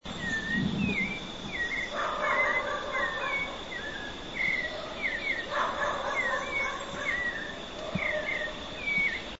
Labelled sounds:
White-necked Thrush (Turdus albicollis)
- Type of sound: song
- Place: along Chulumani road, Bolivia